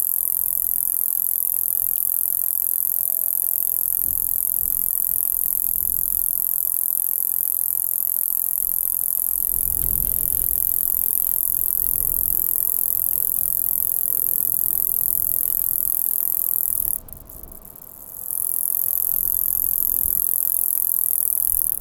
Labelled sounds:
Heath Bushcricket (Gampsocleis glabra)
- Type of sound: calling song